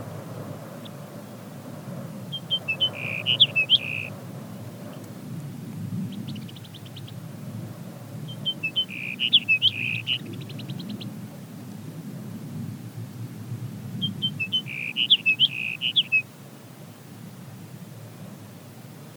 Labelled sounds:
Sagebrush Sparrow (Artemisiospiza nevadensis)
- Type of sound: song